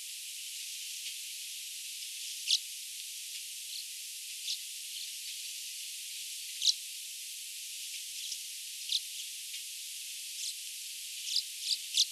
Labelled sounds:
Blue-and-white Swallow (Pygochelidon cyanoleuca)
- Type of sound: flight call